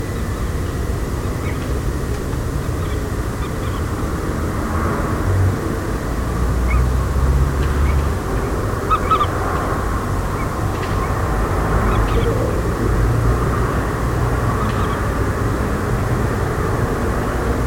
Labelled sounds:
Common Moorhen (Gallinula chloropus)
- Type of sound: flight call
- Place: Brovej (Veddelev Bygade) (near Roskilde), Roskilde Municipality, Region Zealand, Denmark
- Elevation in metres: 20
- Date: 2020-04-07 00:30
- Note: Nocmig catch, flight call blurred in high background noise. Identified as common moorhen. Equipment: DIY stereo dish, following Ralph Martin's design